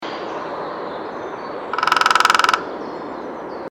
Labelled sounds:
Lesser Spotted Woodpecker (Dryobates minor)
- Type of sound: drumming
- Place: Thurrock (near Aveley), Greater London, England, United Kingdom
- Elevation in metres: 20
- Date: 2016-03-20 07:30